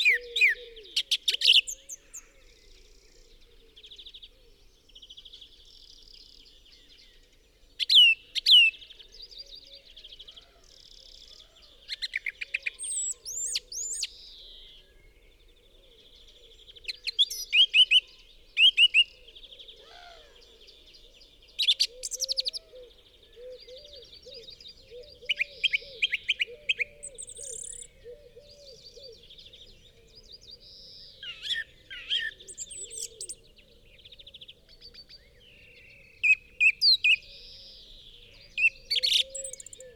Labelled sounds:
Song Thrush (Turdus philomelos)
- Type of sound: song